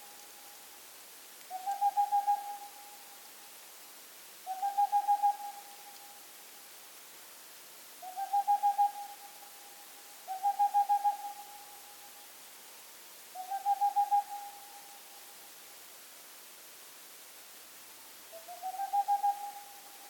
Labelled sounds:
Boreal Owl (Aegolius funereus)
- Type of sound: song